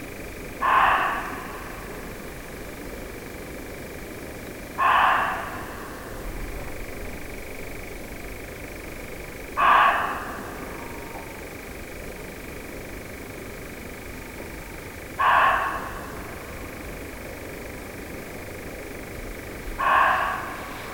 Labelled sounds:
European Nightjar (Caprimulgus europaeus)
- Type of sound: song